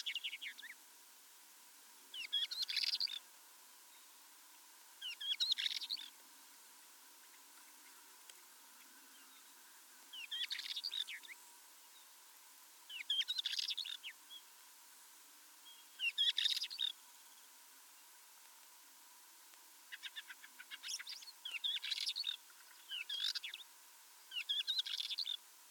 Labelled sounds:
Northern Wheatear (Oenanthe oenanthe)
- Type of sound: song